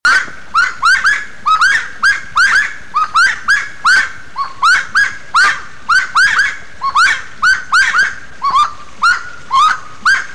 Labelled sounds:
Slaty-breasted Wood Rail (Aramides saracura)
- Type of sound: song
- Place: Parque Estadual Mata dos Godoy, Londrina, Parana, Brazil
- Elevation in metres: 485
- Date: 2008-03-13